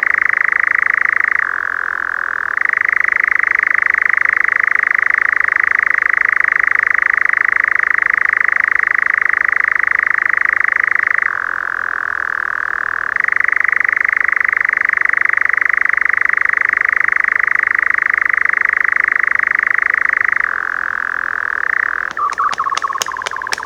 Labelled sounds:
European Nightjar (Caprimulgus europaeus)